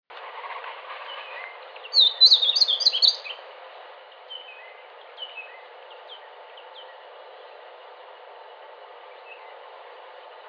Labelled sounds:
Blue Bunting (Cyanocompsa parellina)
- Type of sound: song
- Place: Estacion biologica de Chamela, Jalisco, Mexico
- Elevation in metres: 60
- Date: 2013-05-21 09:00
- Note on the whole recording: Recording performed in the suroundings of the Chamela Biological Station. May vegetation types is Dry tropical foerst. Male